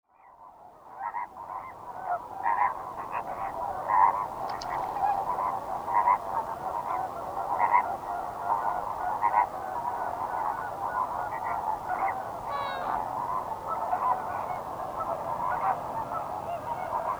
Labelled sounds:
Greater Flamingo (Phoenicopterus roseus)
- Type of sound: call
- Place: The Camargue, Bouches-du-Rhône, Provence-Alpes-Côte d'Azur, France
- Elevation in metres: 0
- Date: 2019-02-16 21:10
- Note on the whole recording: Cut of large numbers of Gt Flamingoes calling well after dark. Continued to call like this virtually all night